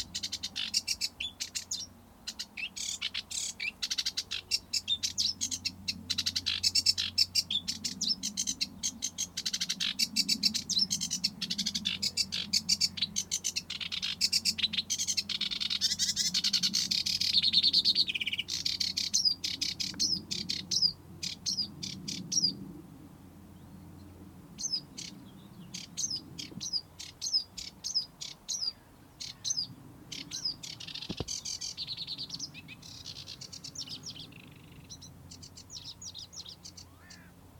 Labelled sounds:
Sedge Warbler (Acrocephalus schoenobaenus)
- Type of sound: song